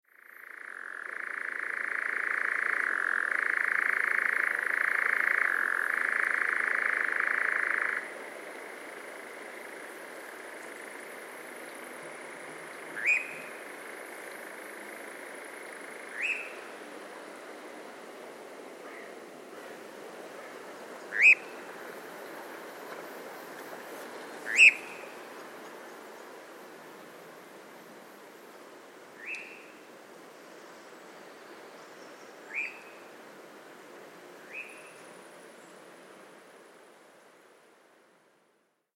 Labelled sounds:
European Nightjar (Caprimulgus europaeus)
- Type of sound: flight call, song
- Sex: male
- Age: adult
- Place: Punta dos Espiños, Carreirón, Arousa, Galicia, Spain
- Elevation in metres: 0
- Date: 2023-06-24 22:30
- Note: A male perched in a Pinus pinaster and another flying in circles uttering calls around me